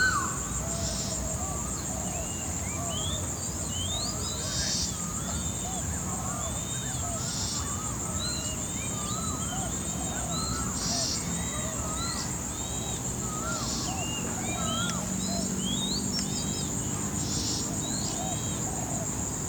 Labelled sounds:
Yellow-bellied Prinia (Prinia flaviventris)
- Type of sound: call
- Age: juvenile
- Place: Tambon Sai Ma, Amphoe Mueang Nonthaburi, Chang Wat Nonthaburi, Thailand
- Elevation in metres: 10
- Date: 2018-02-15 17:30
- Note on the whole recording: ID is not certain; individual was seen only by its silhouette from a far skulking on mid-lower branches of a tree near tall grassland